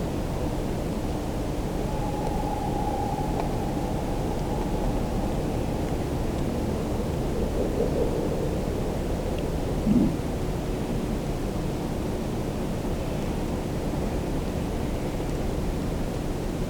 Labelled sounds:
Ural Owl (Strix uralensis)
- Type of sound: alarm call